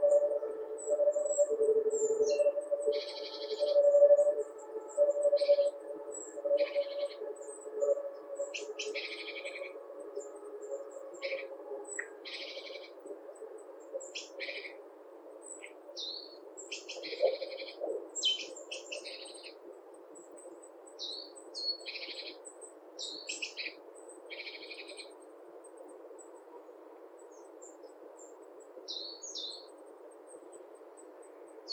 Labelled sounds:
Great Tit (Parus major)